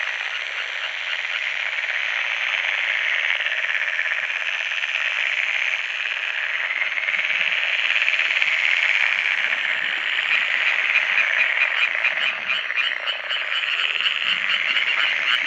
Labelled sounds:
Pool Frog (Pelophylax lessonae)
- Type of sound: advertisement call
- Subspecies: bergeri
- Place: Rogliano, Haute-Corse, Corse, France
- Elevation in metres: 0
- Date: 2019-04-22 22:00